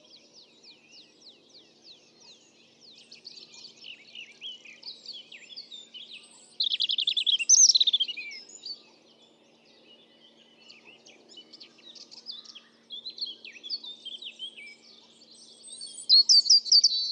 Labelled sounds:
European Robin (Erithacus rubecula)
- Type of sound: song